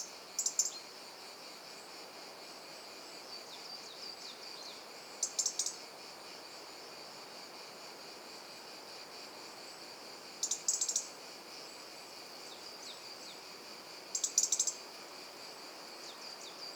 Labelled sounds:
European Robin (Erithacus rubecula)
- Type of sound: call